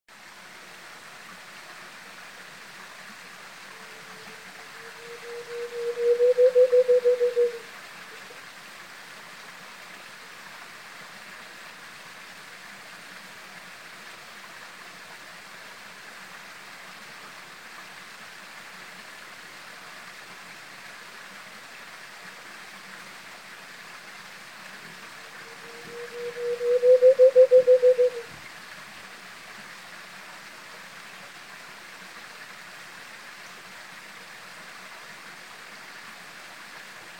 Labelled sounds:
Variegated Antpitta (Grallaria varia)
- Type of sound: song
- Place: Laurentino, Santa Catarina, Brazil
- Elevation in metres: 480
- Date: 2021-07-07 10:30